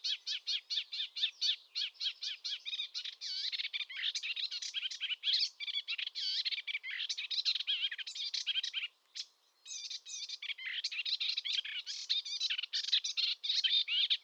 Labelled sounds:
Melodious Warbler (Hippolais polyglotta)
- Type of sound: song